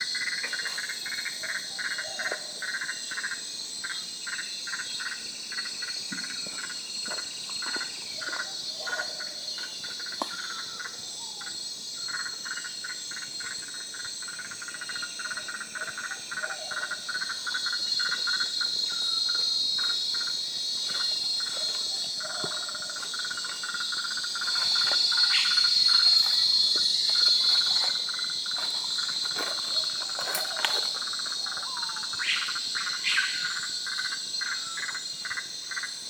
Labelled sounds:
Gilded Barbet (Capito auratus)
- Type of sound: call
- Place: Manacapuru, Amazonas, Brazil
- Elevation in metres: 40
- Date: 2019-08-13 09:00